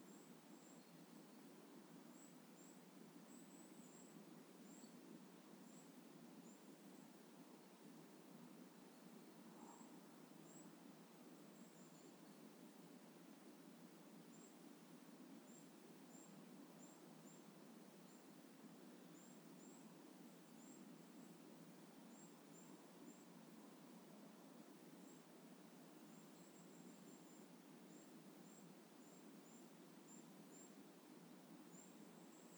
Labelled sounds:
Goldcrest (Regulus regulus)
- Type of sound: call